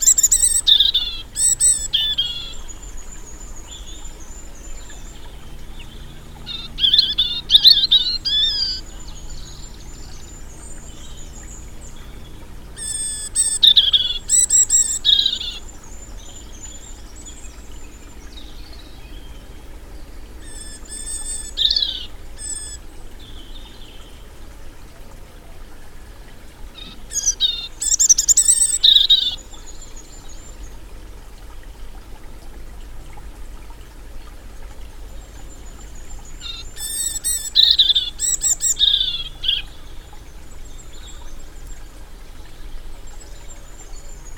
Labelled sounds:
European Robin (Erithacus rubecula)